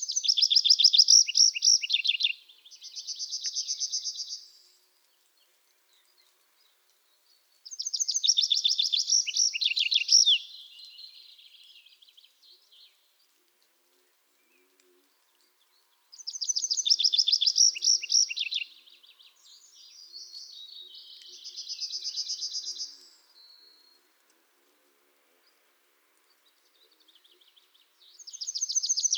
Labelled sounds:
Tree Pipit (Anthus trivialis)
- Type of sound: song